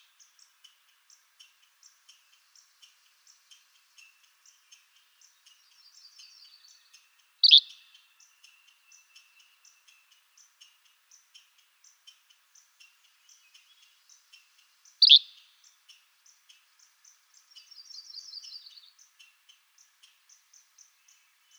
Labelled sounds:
Yellow-bellied Flycatcher (Empidonax flaviventris)
- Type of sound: song